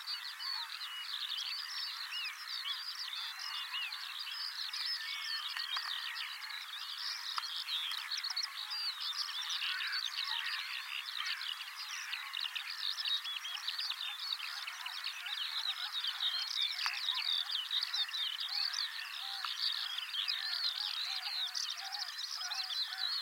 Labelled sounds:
Eurasian Skylark (Alauda arvensis)
- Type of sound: song